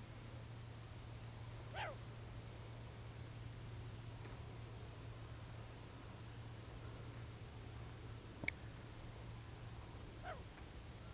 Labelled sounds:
Short-eared Owl (Asio flammeus)
- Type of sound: flight call